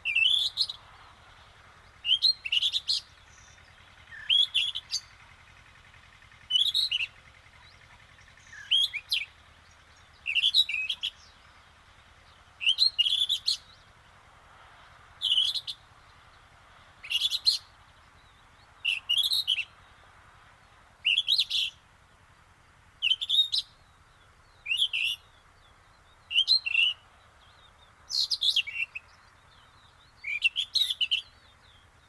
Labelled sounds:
Rufous-tailed Scrub Robin (Cercotrichas galactotes)
- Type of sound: song